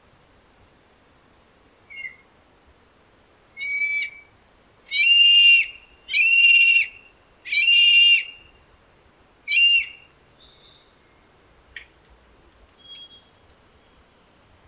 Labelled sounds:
Black-and-chestnut Eagle (Spizaetus isidori)
- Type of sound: call